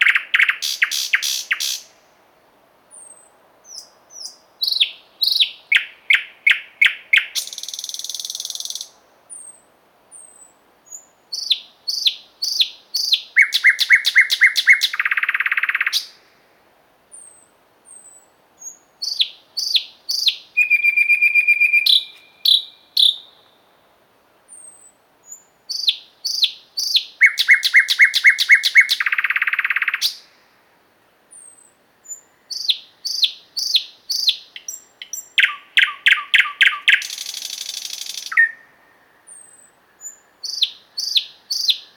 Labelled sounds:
Thrush Nightingale (Luscinia luscinia)
- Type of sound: song